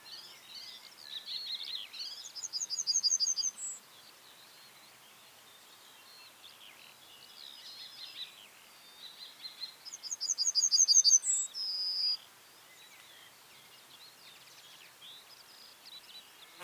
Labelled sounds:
Yellowhammer (Emberiza citrinella)
- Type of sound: song